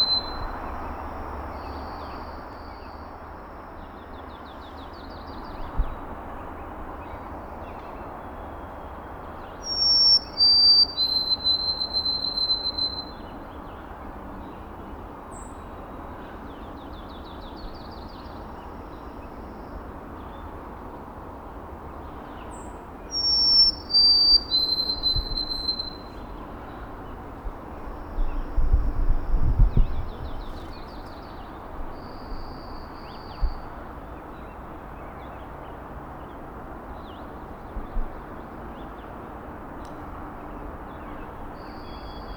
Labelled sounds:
White-throated Sparrow (Zonotrichia albicollis)
- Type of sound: song